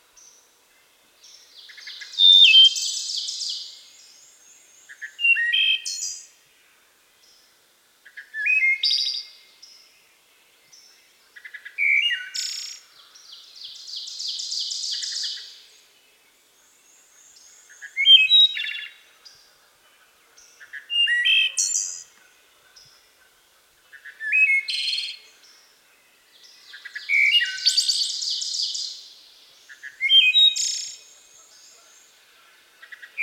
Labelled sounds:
Wood Thrush (Hylocichla mustelina)
- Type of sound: song